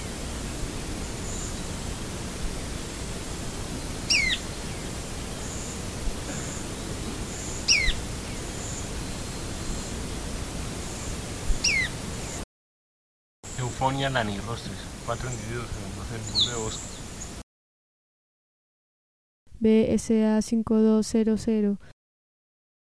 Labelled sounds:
Thick-billed Euphonia (Euphonia laniirostris)